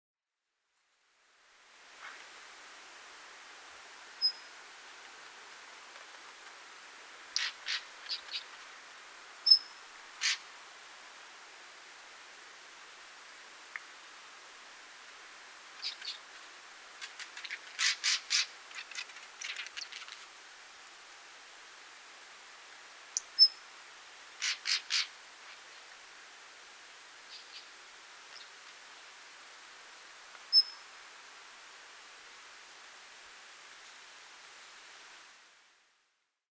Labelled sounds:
Güldenstädt's Redstart (Phoenicurus erythrogastrus)
- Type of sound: call
- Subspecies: grandis
- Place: Between Observatory and Kosmostansia, Ile-Alatau NP, Almaty, Kazakhstan
- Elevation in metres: 3300
- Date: 2013-07-16 08:00
- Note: Female giving the high pitch call, male the cracking call